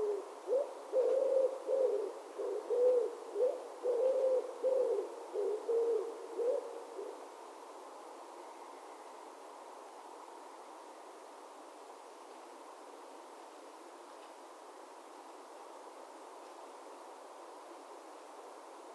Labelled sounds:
Common Wood Pigeon (Columba palumbus)
- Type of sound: song